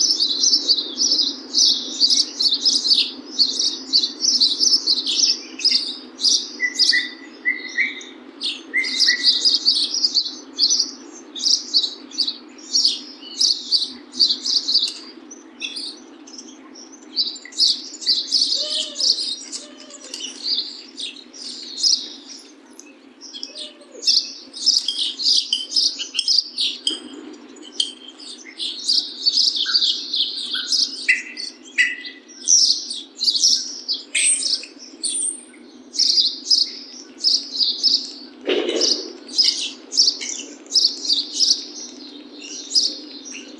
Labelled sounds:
House Sparrow (Passer domesticus)